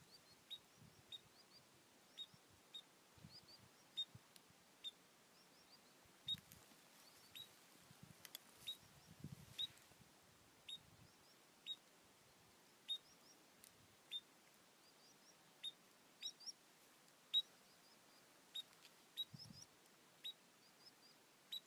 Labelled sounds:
Spotted Sandpiper (Actitis macularius)